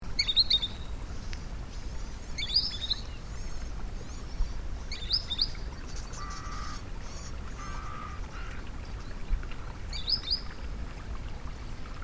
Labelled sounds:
Green Sandpiper (Tringa ochropus)
- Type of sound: call
- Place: Dußlingen, Baden-Württemberg, Germany
- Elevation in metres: 410
- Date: 2011-08-07 9:45
- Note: single bird flushed at a small pond